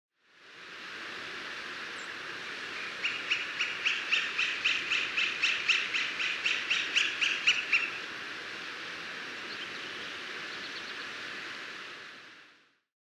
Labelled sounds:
Green-barred Woodpecker (Colaptes melanochloros)
- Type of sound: call
- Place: Pampa de Achala, Córdoba, Argentina
- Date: 2013-10-26 10:00